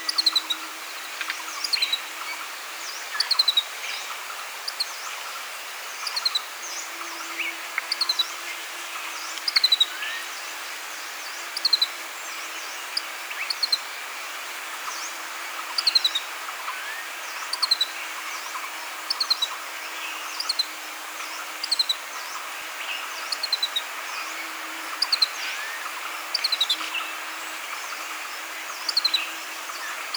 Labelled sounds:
Vietnamese Greenfinch (Chloris monguilloti)
- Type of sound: call